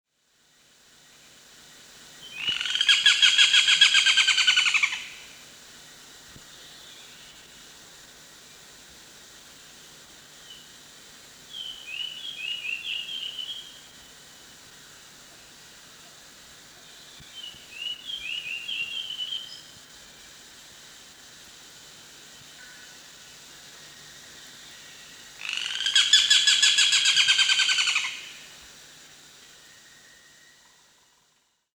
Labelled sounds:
Olive-backed Woodpecker (Gecinulus rafflesii)
- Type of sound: call
- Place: Danum Valley, Sabah, Borneo, Malaysia
- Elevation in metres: 240